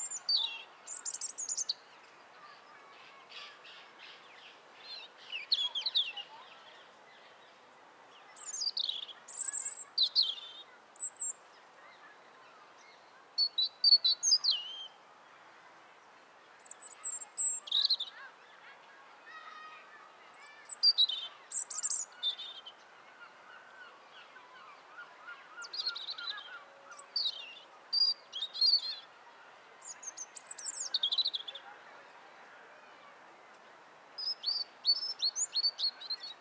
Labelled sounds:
European Robin (Erithacus rubecula)
- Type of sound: song